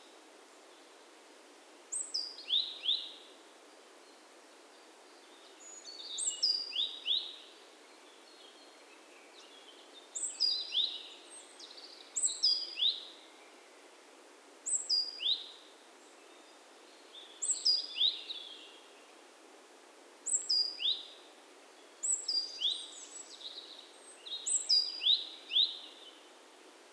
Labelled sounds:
Great Tit (Parus major)